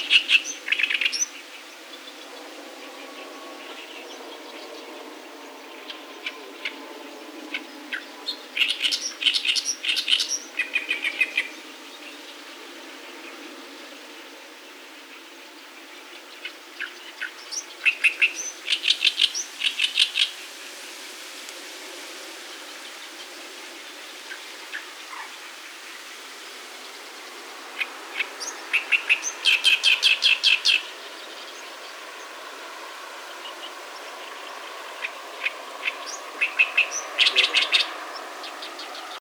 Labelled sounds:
Oriental Reed Warbler (Acrocephalus orientalis)
- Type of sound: song